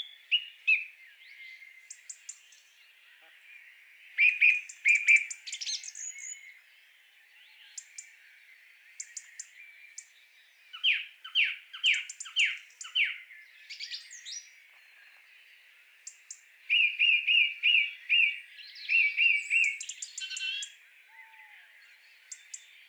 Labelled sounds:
Song Thrush (Turdus philomelos)
- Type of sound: song